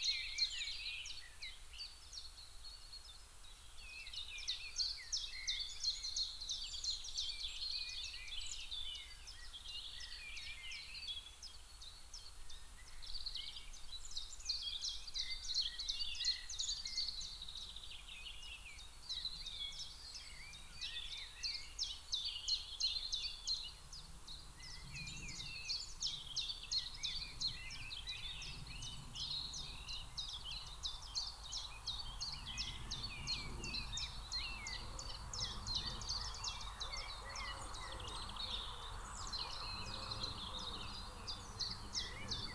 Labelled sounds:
Common Chiffchaff (Phylloscopus collybita)
- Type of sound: song